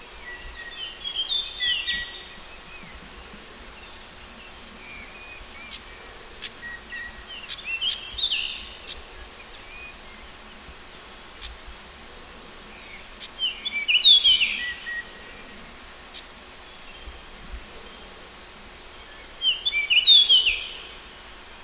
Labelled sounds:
Pied Bush Chat (Saxicola caprata)
- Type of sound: song